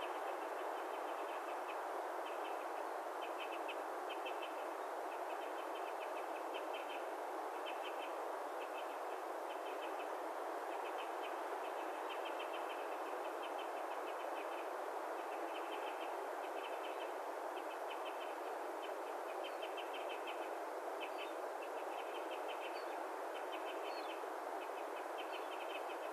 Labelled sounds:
Red Crossbill (Loxia curvirostra)
- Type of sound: call